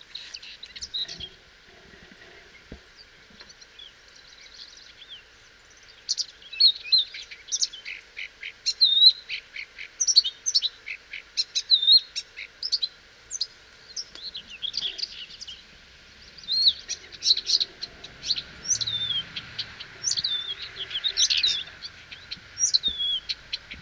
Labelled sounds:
Blyth's Reed Warbler (Acrocephalus dumetorum)
- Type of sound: song